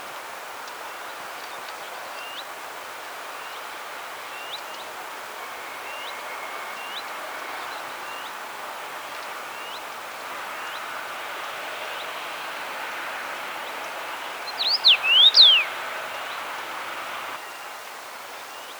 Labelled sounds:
Common Rosefinch (Carpodacus erythrinus)